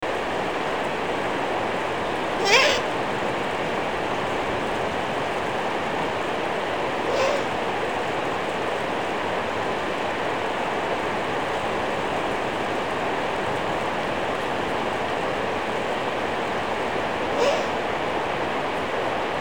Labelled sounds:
Eurasian Eagle-Owl (Bubo bubo)
- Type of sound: call
- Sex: female
- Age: adult
- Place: Cavigliano, Locarno, Ticino, Switzerland
- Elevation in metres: 400
- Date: 2019-02-14 07:00
- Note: Recorded in the gorge of Isorno River (passiv acoustic monitoring with Song Meter SM4, Wildlife Acoustic Inc.)